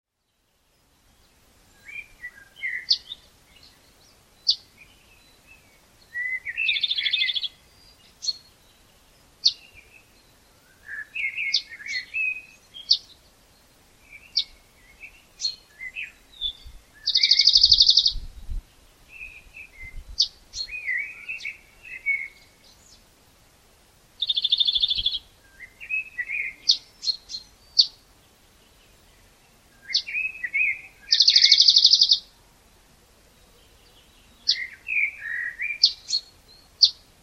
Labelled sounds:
Eastern Bonelli's Warbler (Phylloscopus orientalis)
- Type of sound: call, song
- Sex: male
- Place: Dabravata, Strelcha, Pazardzhik Province, Bulgaria
- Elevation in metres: 550
- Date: 2015-04-27 15:47